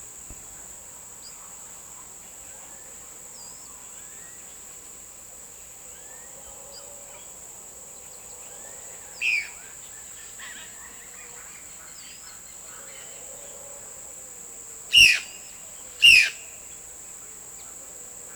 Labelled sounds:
Violaceous Jay (Cyanocorax violaceus)
- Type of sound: call